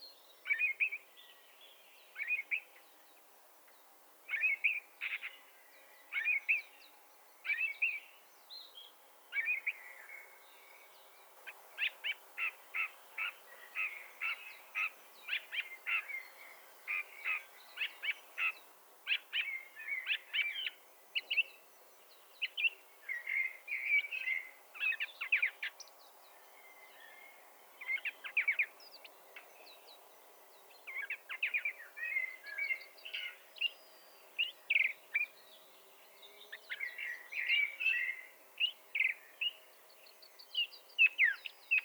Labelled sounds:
Common Blackbird (Turdus merula)
- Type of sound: song